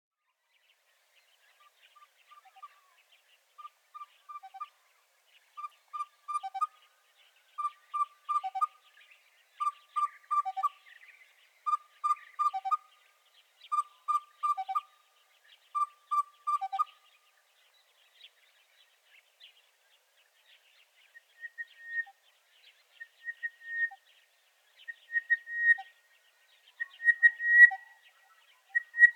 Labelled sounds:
Crested Bellbird (Oreoica gutturalis)
- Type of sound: song
- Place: Paroo Darling National Park, New South Wales, Australia
- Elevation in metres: 120
- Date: 2020-08-27 08:00